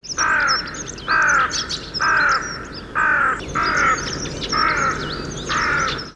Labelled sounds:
Hooded Crow (Corvus cornix)
- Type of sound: song
- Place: Nävekvarn, Nyköping Municipality, Södermanlands län, Sweden
- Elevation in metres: 40
- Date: 2020-04-10 05:00